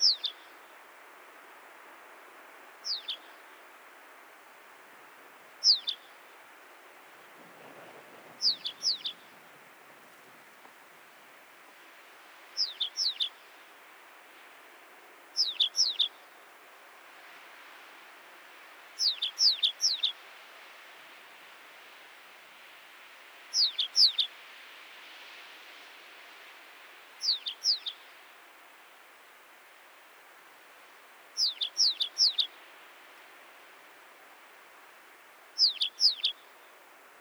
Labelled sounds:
New Zealand Pipit (Anthus novaeseelandiae)
- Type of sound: song